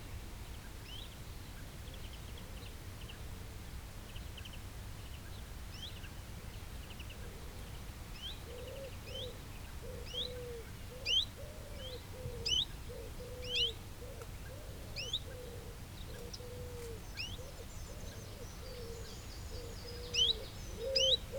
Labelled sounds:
Common Chiffchaff (Phylloscopus collybita)
- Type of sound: call